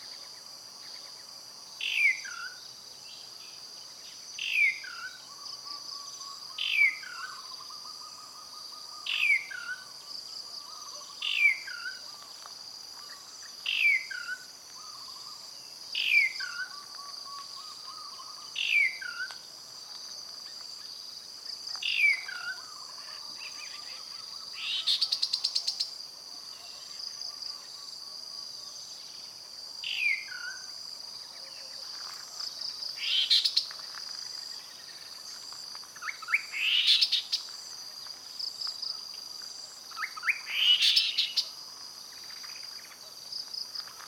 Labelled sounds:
Chestnut-capped Babbler (Timalia pileata)
- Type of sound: call
- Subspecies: dictator
- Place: Tambon Bang Kacha, Amphoe Mueang Chanthaburi, Chang Wat Chanthaburi, Thailand
- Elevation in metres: 0
- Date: 2019-08-18 10:20